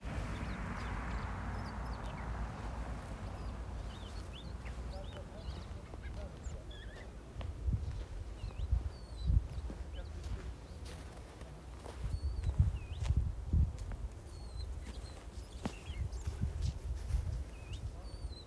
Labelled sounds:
Siberian Rubythroat (Calliope calliope)
- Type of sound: subsong
- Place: Stationsvägen, Vänersborg Municipality, Västra Götalands län, Sweden
- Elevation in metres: 60
- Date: 2021-12-28 10:50